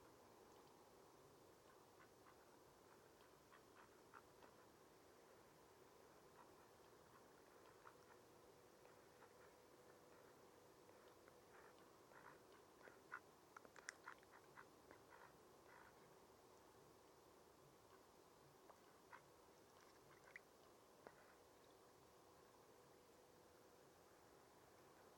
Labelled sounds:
Mallard (Anas platyrhynchos)
- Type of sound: nocturnal flight call